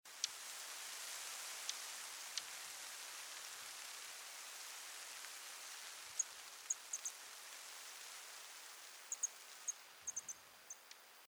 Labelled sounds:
Dark-eyed Junco (Junco hyemalis)
- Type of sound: call
- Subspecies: caniceps
- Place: Crest Trail, Chiricahua Mountains, United States
- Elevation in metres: 2700
- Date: 2009-09-27 09:37